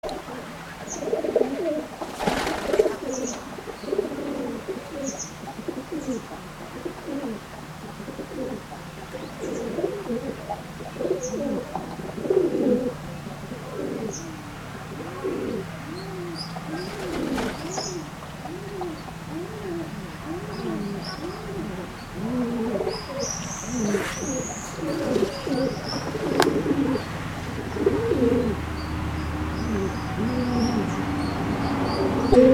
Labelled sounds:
Rock Dove (Columba livia)
- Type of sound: call, song
- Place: Kozlovskiy rayon, Chuvashia, Russian Federation
- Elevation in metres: 50
- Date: 2015-07-18 10:30